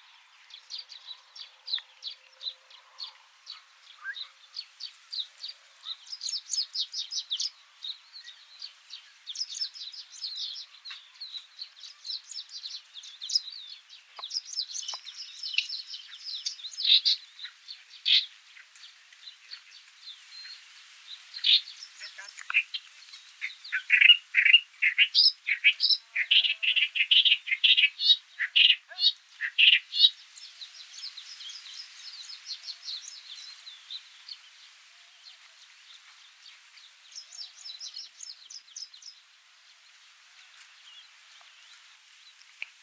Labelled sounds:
Clamorous Reed Warbler (Acrocephalus stentoreus)
- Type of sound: call